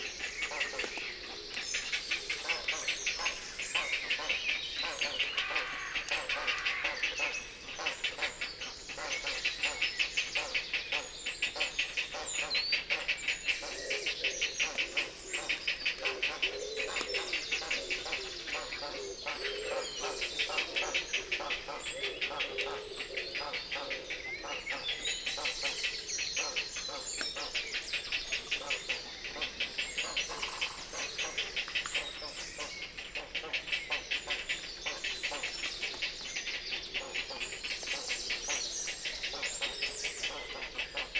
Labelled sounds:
Grey Heron (Ardea cinerea)